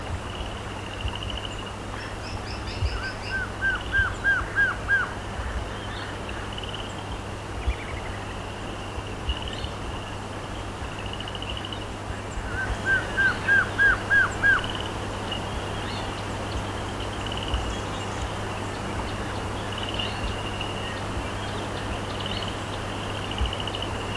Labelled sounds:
Masked Trogon (Trogon personatus)
- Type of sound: call
- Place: Pillahuata, Manu Road, Manu National Park, Peru
- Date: 2001-10-21
- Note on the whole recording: Response to playback. Bird approached on playback. five bursts of calling. Habitat: Evergreen lowland forest, Flood plain forest. Ref: CR02A320